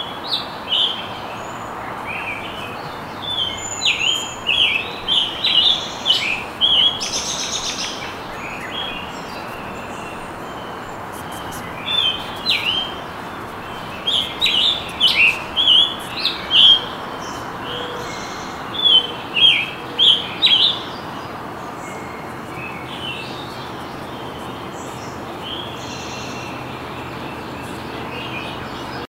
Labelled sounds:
Scarlet Tanager (Piranga olivacea)
- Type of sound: song